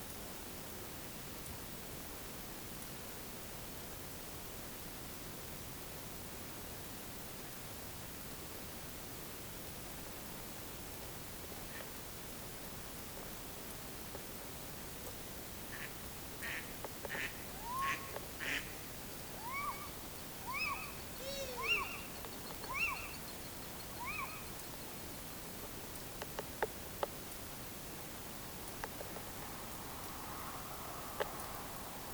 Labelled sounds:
Little Owl (Athene noctua)